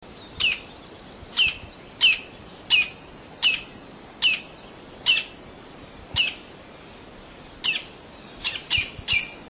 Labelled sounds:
Campo Flicker (Colaptes campestris)
- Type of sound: Call
- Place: Near Salto do Pirai, Santa Catarina, Brazil
- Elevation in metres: 30
- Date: 2006-12-17 10:09